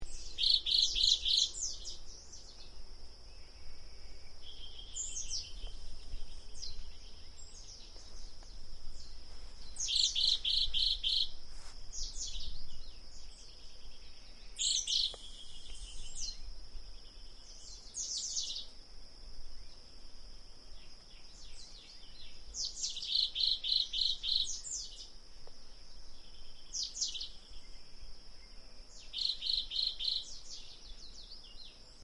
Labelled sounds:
Large Tree Finch (Camarhynchus psittacula)
- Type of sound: song
- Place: Los Gemelos, Santa Cruz, Galapagos, Ecuador
- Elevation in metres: 480
- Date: 2011-04-02 08:50